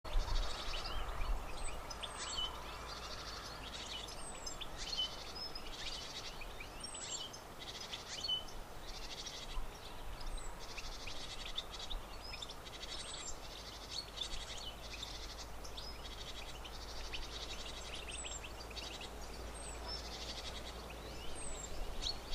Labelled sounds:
European Goldfinch (Carduelis carduelis)
- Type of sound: call, song
- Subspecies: parva
- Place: refugio de la serpiente, estepa, Sevilla, Andalucía, Spain
- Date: 2015-02-23
- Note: Near a bird feeder. Mountains with forest of Pinus Alepensis with bush of Chamaerops Humilis, Timus Mastichina, Tymbra Capitata and another species. En un comedero de pájaros. Bosque montañoso de pino carrasco con matorral sobre todo de palmito, algo poco común, y también almoraduz, tomillo salsero y otras especies ligadas a sustrato calizo